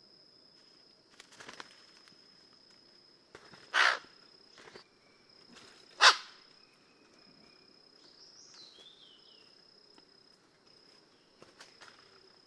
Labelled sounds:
Western Parotia (Parotia sefilata)
- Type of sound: call